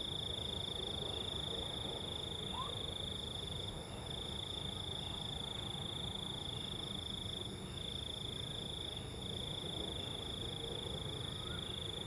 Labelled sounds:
Sunda Scops Owl (Otus lempiji)
- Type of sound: song